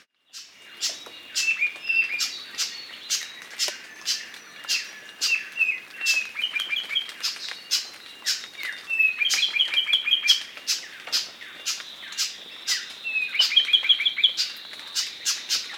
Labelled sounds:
Mountain Mouse-warbler (Origma robusta)
- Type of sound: call, song
- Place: near Kumul Lodge, Enga province, Papua New Guinea
- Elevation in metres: 2400
- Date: 2012-07-24 09:00
- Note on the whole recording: Didn't see the bird making the scolding call, but the singing bird was a Mountain Mouse-warbler, and it's possible the scolder was the same species